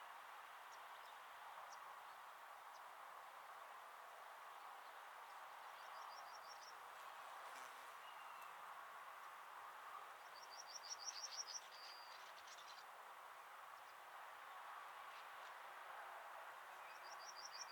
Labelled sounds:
Yellowhammer (Emberiza citrinella)